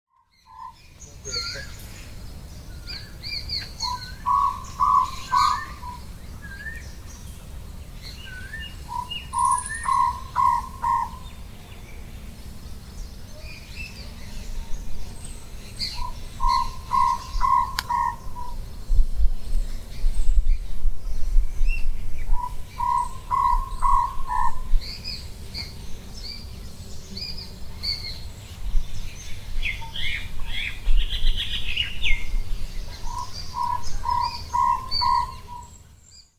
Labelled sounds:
Jungle Owlet (Glaucidium radiatum)
- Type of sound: call
- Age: adult
- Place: Durgapur, Bardhaman, West Bengal, India
- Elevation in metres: 110
- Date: 2021-05-02 06:42